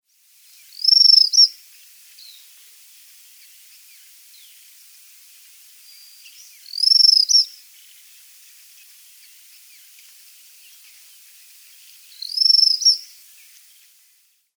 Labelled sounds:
Plain Inezia (Inezia inornata)
- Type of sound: song
- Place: Campo Maria, Hayes, Paraguay
- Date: 2000-11-18